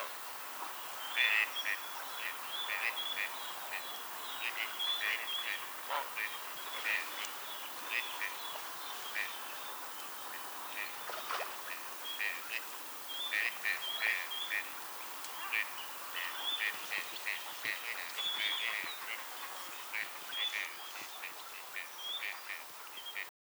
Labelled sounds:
Gadwall (Mareca strepera)
- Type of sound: call